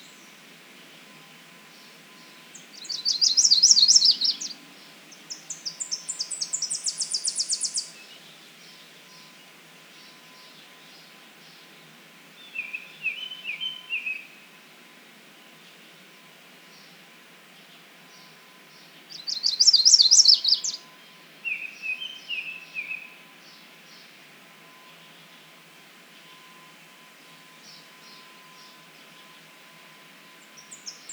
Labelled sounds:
Chestnut-sided Warbler (Setophaga pensylvanica)
- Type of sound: song